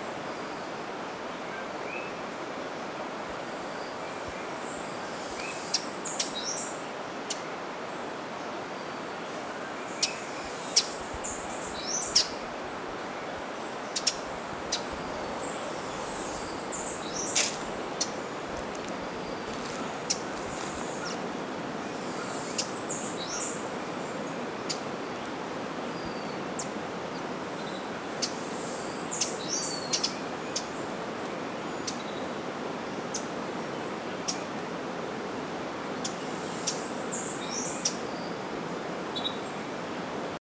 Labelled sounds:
Puerto Rican Tanager (Nesospingus speculiferus)
- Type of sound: call